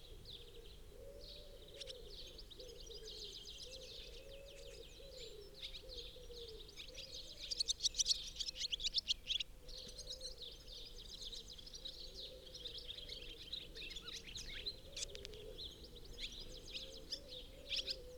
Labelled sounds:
Barn Swallow (Hirundo rustica)